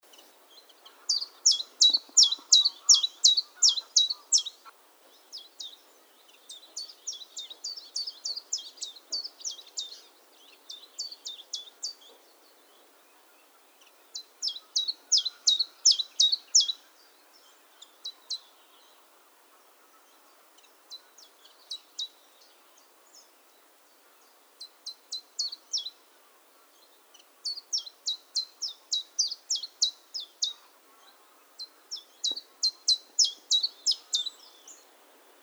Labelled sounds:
Common Chiffchaff (Phylloscopus collybita)
- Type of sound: song
- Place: Vriezenveen, Twenterand, Overijssel, Netherlands
- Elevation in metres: 10
- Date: 2013-04-24 09:45